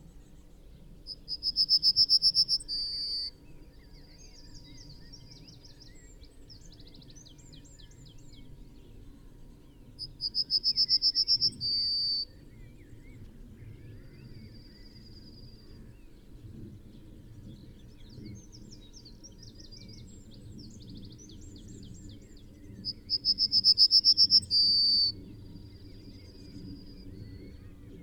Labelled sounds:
Yellowhammer (Emberiza citrinella)
- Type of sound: song